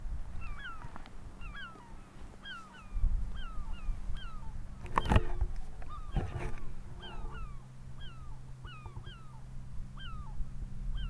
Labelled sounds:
European Herring Gull (Larus argentatus)
- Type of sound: call, flight call
- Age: adult
- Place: A'Bhrideanach, Isle of Rum, Scotland, United Kingdom
- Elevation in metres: 130
- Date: 2021-04-03 11:51
- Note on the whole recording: 2+ individuals